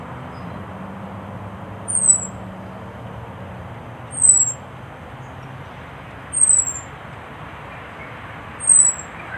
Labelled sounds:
Asian Brown Flycatcher (Muscicapa dauurica)
- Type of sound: call
- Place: Sungei Serangoon, Singapore
- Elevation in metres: 10
- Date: 2019-10-20 10:00